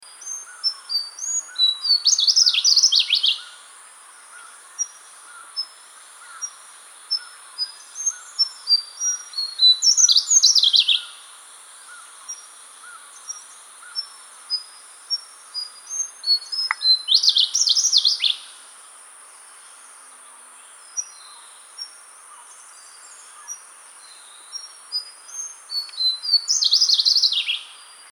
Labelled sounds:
Slaty-bellied Tesia (Tesia olivea)
- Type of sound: song
- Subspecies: olivea
- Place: Eaglenest below Bompu Camp, India
- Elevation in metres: 1300
- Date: 2013-04-30 09:31